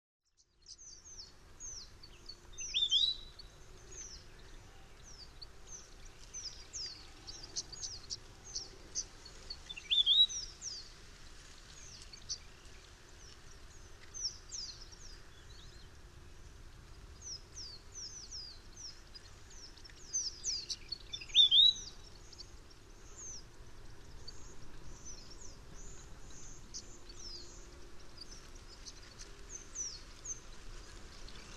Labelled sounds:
Weebill (Smicrornis brevirostris)
- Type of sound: call
- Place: Cooltong Conservation Park, Berri, South Australia, Australia
- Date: 2023-10-22 07:00